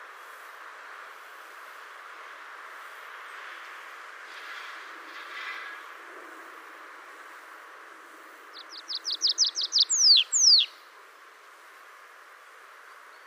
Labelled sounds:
Tree Pipit (Anthus trivialis)
- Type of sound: song